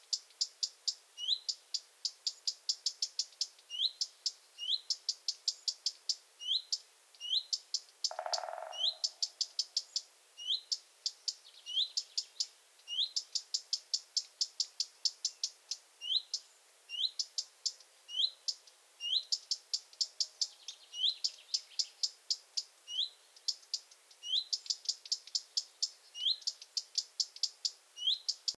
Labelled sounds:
Common Redstart (Phoenicurus phoenicurus)
- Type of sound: call